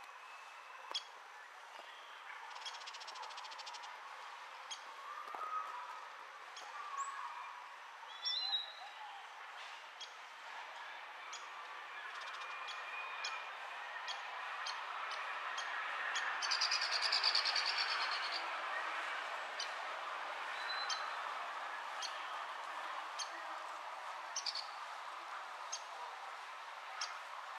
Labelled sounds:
Ladder-backed Woodpecker (Dryobates scalaris)
- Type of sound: call